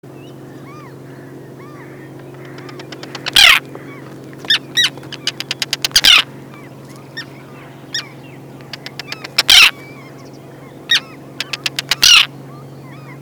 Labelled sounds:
Common Tern (Sterna hirundo)
- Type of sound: alarm call, flight call
- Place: Vorotynskiy rayon, Nizhegorodskaya oblast', Russian Federation
- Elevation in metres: 60
- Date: 2015-06-24 16:30